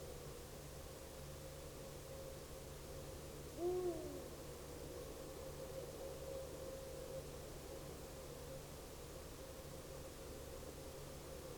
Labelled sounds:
Eurasian Eagle-Owl (Bubo bubo)
- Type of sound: song